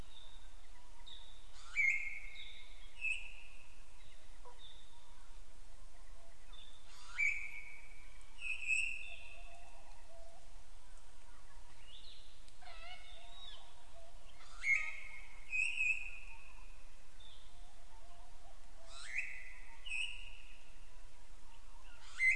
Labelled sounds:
Pied Butcherbird (Cracticus nigrogularis)
- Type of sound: call
- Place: K08, Kakadu, West Arnhem Shire, Northern Territory, Australia
- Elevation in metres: 40
- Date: 2018-05-03 06:50